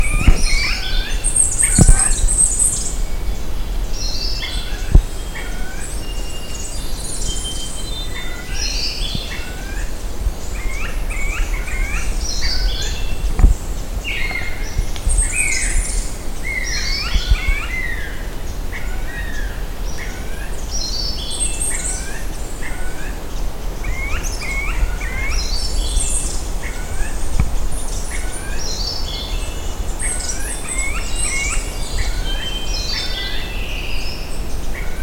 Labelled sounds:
Ruddy Foliage-gleaner (Clibanornis rubiginosus)
- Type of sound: call
- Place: Cusuco National Park, Honduras
- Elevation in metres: 650
- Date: 2016-03-11 06:30
- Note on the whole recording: At least 2 birds present, seemingly agitated